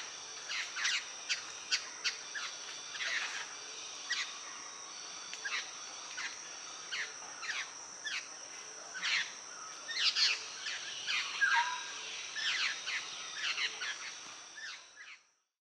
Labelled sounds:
Orange-billed Babbler (Argya rufescens)
- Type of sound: call